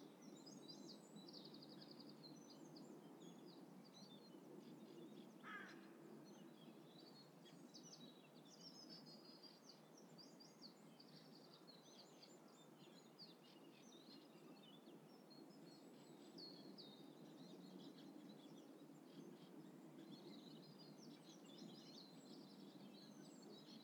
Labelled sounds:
Carrion Crow (Corvus corone)